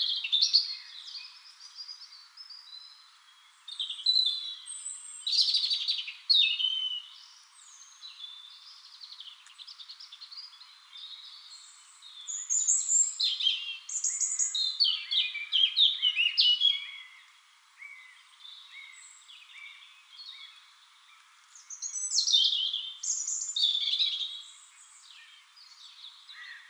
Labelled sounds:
European Robin (Erithacus rubecula)
- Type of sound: song